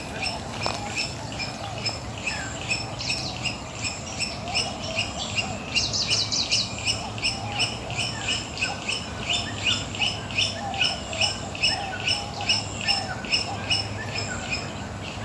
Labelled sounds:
Raja Shelduck (Radjah radjah)
- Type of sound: call
- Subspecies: rufitergum
- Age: adult
- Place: Charles Darwin University, Darwin Municipality, Northern Territory, Australia
- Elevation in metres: 10
- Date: 2021-04-24 06:50